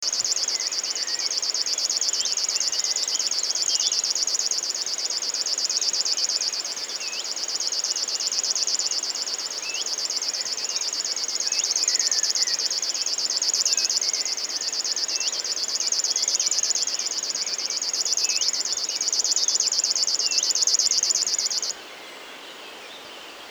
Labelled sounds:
River Warbler (Locustella fluviatilis)
- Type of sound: song
- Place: Almere, Almere, Flevoland, Netherlands
- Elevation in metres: 0
- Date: 2017-05-30 19:30